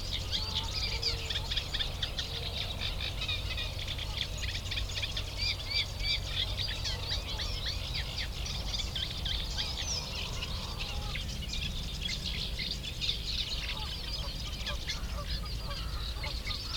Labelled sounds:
Eurasian Reed Warbler (Acrocephalus scirpaceus)
- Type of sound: song